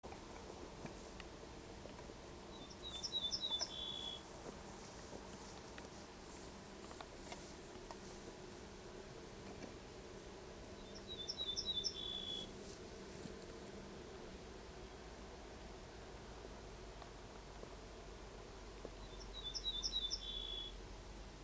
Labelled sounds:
Ortolan Bunting (Emberiza hortulana)
- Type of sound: song
- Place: Sursky District, Ulyanovskaya oblast', Russian Federation
- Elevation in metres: 110
- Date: 2018-05-21 20:00